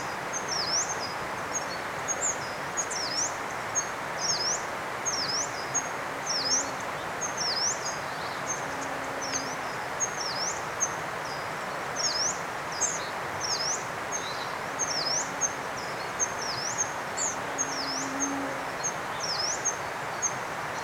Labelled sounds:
Olive-backed Pipit (Anthus hodgsoni)
- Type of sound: alarm call